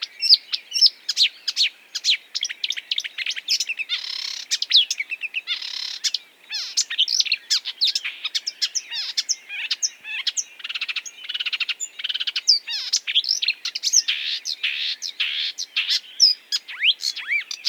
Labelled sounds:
Marsh Warbler (Acrocephalus palustris)
- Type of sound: song